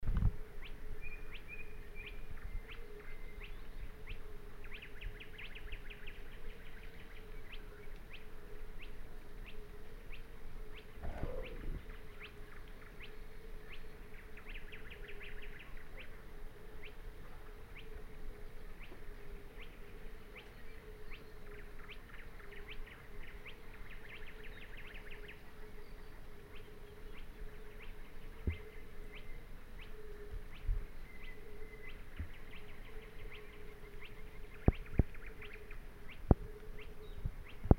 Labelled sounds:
Spotted Crake (Porzana porzana)
- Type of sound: song
- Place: Gmina Miłakowo (near Boguchwały), Powiat ostródzki, warmińsko-mazurskie, Poland
- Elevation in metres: 120
- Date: 2019-06-23 00:30